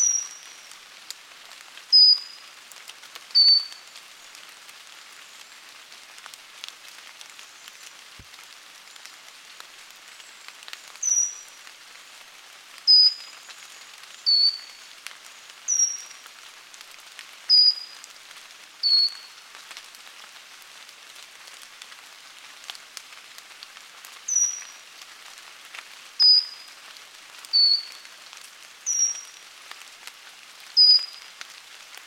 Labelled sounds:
Pygmy Cupwing (Pnoepyga pusilla)
- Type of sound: song